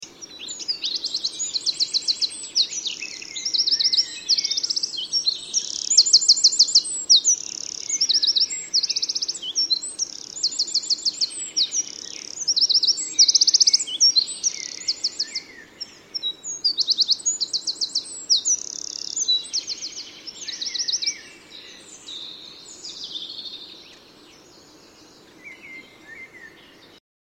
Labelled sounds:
Eurasian Wren (Troglodytes troglodytes)
- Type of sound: song
- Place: Chamrousse, Isère, Auvergne-Rhône-Alpes, France
- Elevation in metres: 1600
- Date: 2019-06-10 06:00